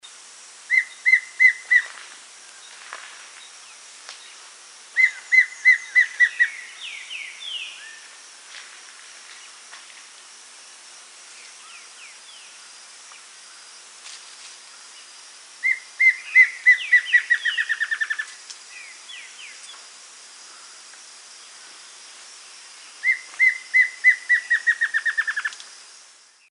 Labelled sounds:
Plain Antvireo (Dysithamnus mentalis)
- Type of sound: song
- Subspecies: mentalis
- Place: Reserva Biológica A. Ruschi, ES, Brazil
- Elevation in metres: 750
- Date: 1998-10-27 17:30